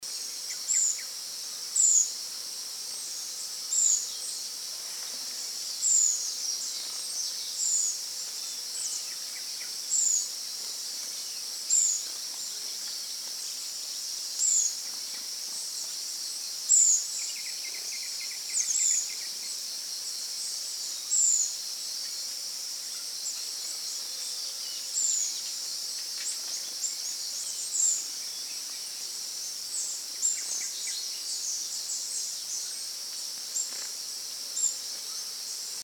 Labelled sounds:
Mindanao White-eye (Heleia goodfellowi)
- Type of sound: call
- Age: adult
- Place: New Bataan, Compostela Valley, Davao Region, Philippines
- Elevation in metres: 1200
- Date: 2020-02-15 08:33